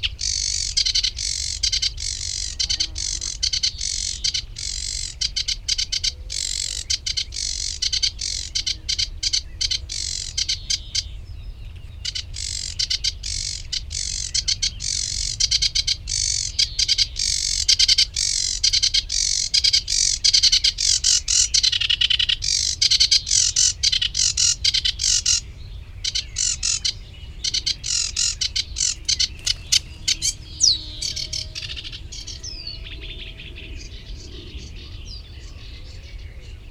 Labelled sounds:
Sedge Warbler (Acrocephalus schoenobaenus)
- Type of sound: song